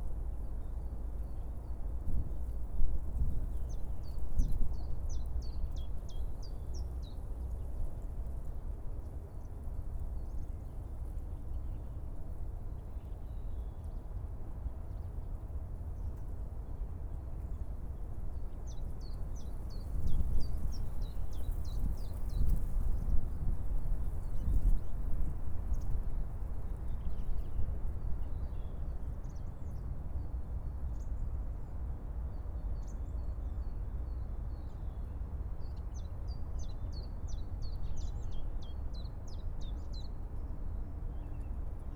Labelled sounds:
Common Chiffchaff (Phylloscopus collybita)
- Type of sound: song